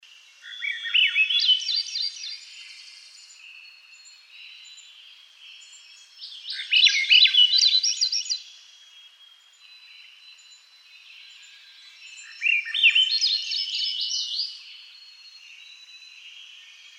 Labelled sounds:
Swainson's Thrush (Catharus ustulatus)
- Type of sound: song
- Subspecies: swainsoni
- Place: Beaver Lake Recreation Site, Liard Highway Km 10, British Columbia, Canada
- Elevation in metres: 550
- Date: 2014-06-15 03:22
- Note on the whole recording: singing from inside boreal forest